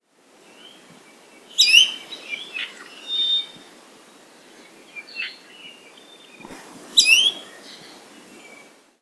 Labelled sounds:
Iiwi (Drepanis coccinea)
- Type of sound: call
- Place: Pu'u O'o trail, E slope Mauna Kea, Hawai'i (Big Is), HA, United States
- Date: 2011-11-14 15:35